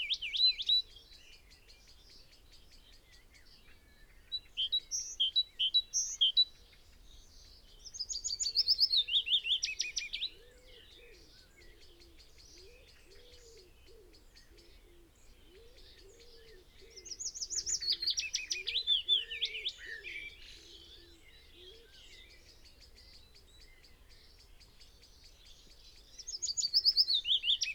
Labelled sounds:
Willow Warbler (Phylloscopus trochilus)
- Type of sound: song